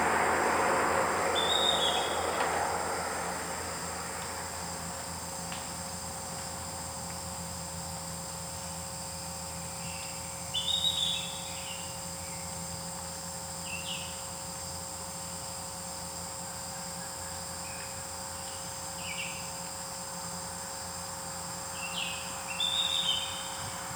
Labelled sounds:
Rufous Crab Hawk (Buteogallus aequinoctialis)
- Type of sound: song
- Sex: female, male
- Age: adult
- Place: Bragança, Para, Brazil
- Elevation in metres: 10
- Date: 2023-07-01 06:30